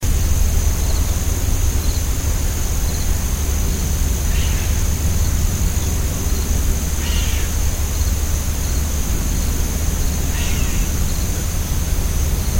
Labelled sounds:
Grey Catbird (Dumetella carolinensis)
- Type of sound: call
- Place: Croton Point Park, Croton-on-Hudson, Westchester County, New York, United States
- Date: 2015-08-28 18:30